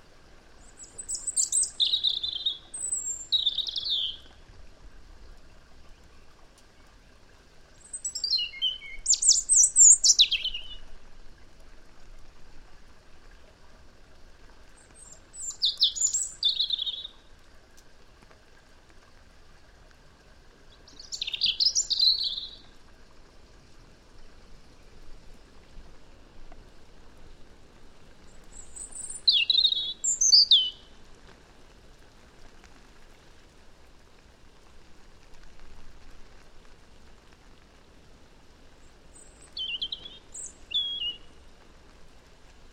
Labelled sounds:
European Robin (Erithacus rubecula)
- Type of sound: song